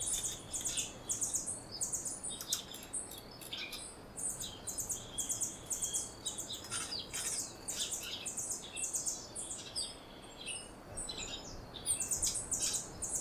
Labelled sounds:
Glittering-throated Emerald (Chionomesa fimbriata)
- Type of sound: song